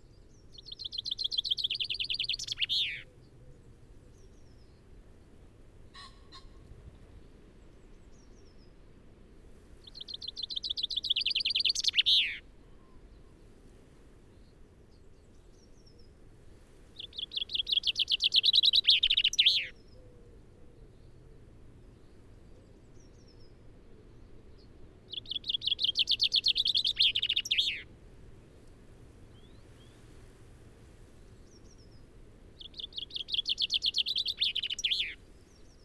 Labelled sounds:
Common Chaffinch (Fringilla coelebs)